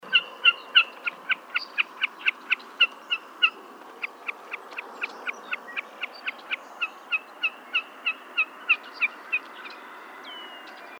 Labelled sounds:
Wilson's Snipe (Gallinago delicata)
- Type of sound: song
- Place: Rocky View County, Division No. 6, Alberta, Canada
- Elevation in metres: 1300
- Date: 2014-06-08 21:25
- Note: Horse Creek marshes; a series of notes, I have used "song" based on my perception of its function, but it sounds like a series of call notes given in low up and down flight over the marsh